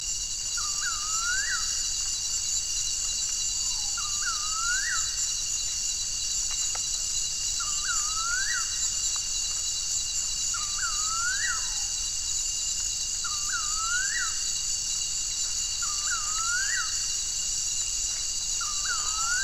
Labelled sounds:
Silky-tailed Nightjar (Antrostomus sericocaudatus)